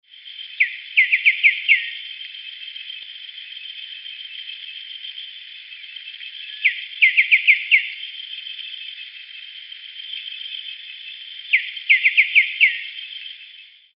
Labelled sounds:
White-winged Becard (Pachyramphus polychopterus)
- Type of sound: song
- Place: Ocampos, San Rafael, Itapua, Paraguay
- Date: 2001-10-18